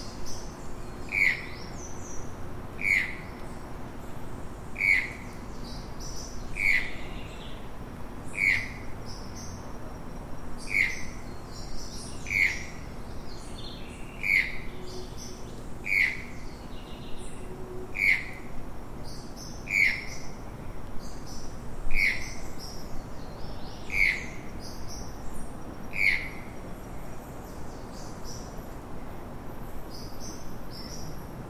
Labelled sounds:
Channel-billed Toucan (Ramphastos vitellinus)
- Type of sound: song